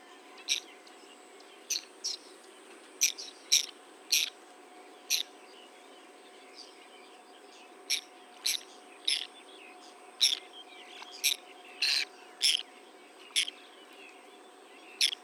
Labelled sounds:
Whiskered Tern (Chlidonias hybrida)
- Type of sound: flight call